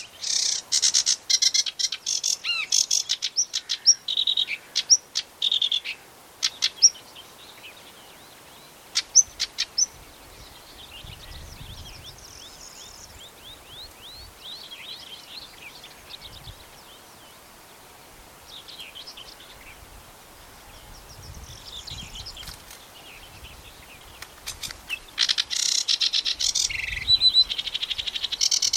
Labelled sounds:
Sedge Warbler (Acrocephalus schoenobaenus)
- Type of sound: song